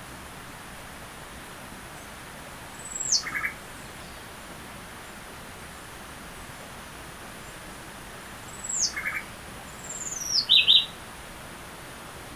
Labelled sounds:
Bay Wren (Cantorchilus nigricapillus)